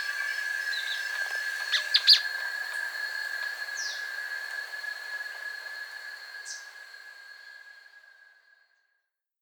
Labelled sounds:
Fuscous Flycatcher (Cnemotriccus fuscatus)
- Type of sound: call
- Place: Mana Dulce, Cundinamarca, Colombia
- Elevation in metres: 380
- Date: 2020-03-05 10:30
- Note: same ind. as XC532173